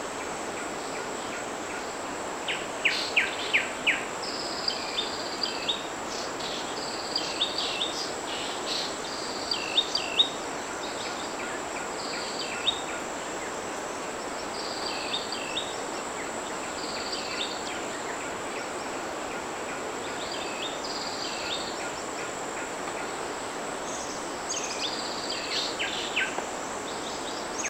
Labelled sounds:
Pin-striped Tit-Babbler (Mixornis gularis)